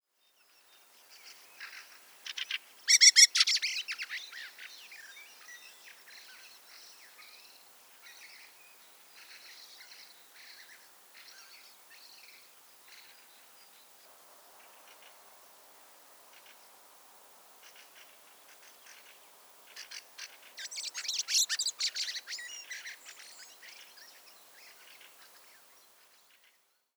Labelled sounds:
Fieldfare (Turdus pilaris)
- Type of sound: song
- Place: Tartu, Tartu City, Tartu maakond, Estonia
- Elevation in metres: 70
- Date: 2023-04-09 08:00